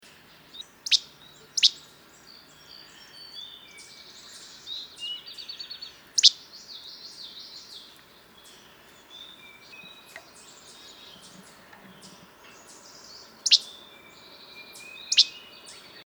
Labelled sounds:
Least Flycatcher (Empidonax minimus)
- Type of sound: call, song
- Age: adult
- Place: Lancy Brook Wetlands Brookline / Mason, Hillsborough County, New Hampshire, United States
- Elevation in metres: 110
- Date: 2020-05-11 12:30